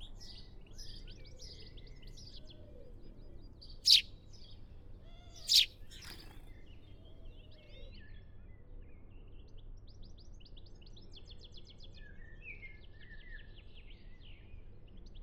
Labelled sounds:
Eurasian Tree Sparrow (Passer montanus)
- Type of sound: call